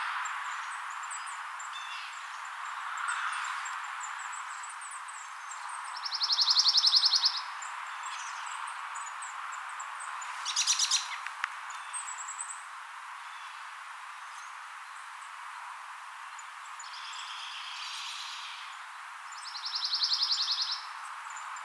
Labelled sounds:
Pine Warbler (Setophaga pinus)
- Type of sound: song